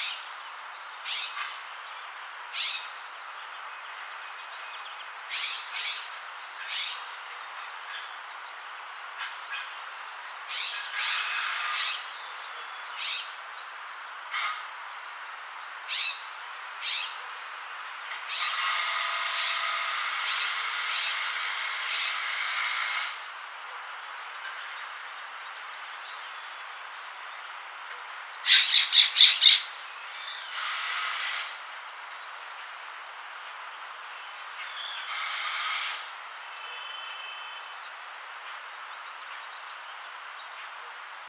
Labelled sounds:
California Scrub Jay (Aphelocoma californica)
- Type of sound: call